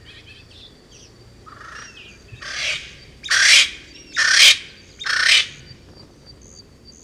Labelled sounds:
Double-spurred Spurfowl (Pternistis bicalcaratus)
- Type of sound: song
- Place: Jos Jarawa, Jos North, Plateau, Nigeria
- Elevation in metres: 1300
- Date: 2019-09-18 16:44